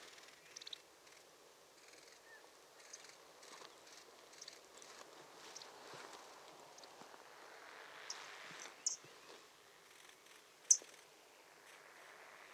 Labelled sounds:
Yellowhammer (Emberiza citrinella)
- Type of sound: call, flight call
- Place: La Chaux-du-Dombief, Jura, Bourgogne-Franche-Comté, France
- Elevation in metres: 1000
- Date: 2021-04-17 07:30